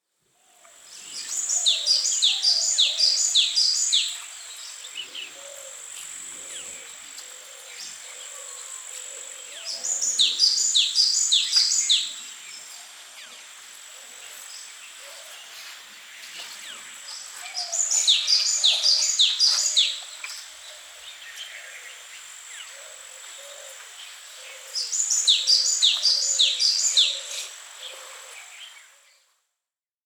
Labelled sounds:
Cinereous Tit (Parus cinereus)
- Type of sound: song
- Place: Chitwan (near Ratnanagar), Narayani, Central Region, Nepal
- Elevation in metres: 190
- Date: 2012-03-29 09:00